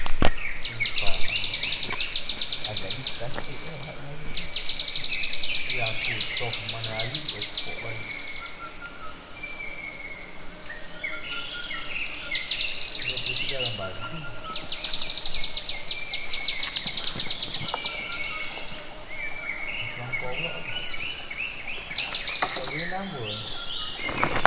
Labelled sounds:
Grey-headed Canary-flycatcher (Culicicapa ceylonensis)
- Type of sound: call
- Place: Taman Negara National Park, Malaysia
- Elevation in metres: 220
- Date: 2019-05-31 16:30